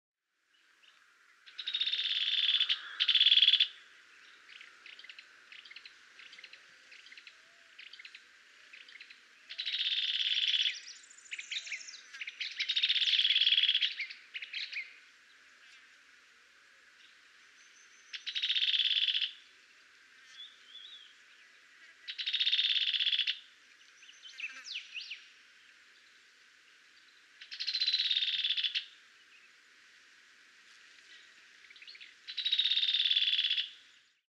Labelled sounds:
Crested Hornero (Furnarius cristatus)
- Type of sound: call
- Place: 20 km west of Taco Pozo, Salta, Argentina
- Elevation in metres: 20
- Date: 2013-10-21 18:00